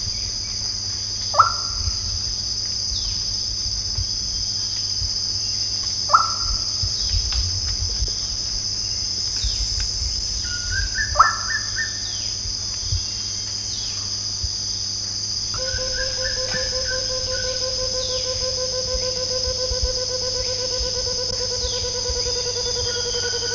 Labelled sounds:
Striated Antthrush (Chamaeza nobilis)
- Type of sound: call
- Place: Cocha Cashu Biological Station, Manu National Park, Peru
- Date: 2001-09-19 07:15
- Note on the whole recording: Distance to mike: 20 m. three alarm calls followed by two bursts of full loudsong. Habitat: Evergreen lowland forest, Terra firme forest. Ref: CC8B645